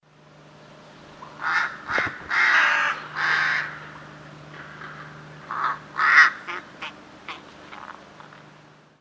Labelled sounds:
Rook (Corvus frugilegus)
- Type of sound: call
- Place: Mülldeponie Raderach FN, Germany
- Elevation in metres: 440
- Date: 2014-12-25 13:00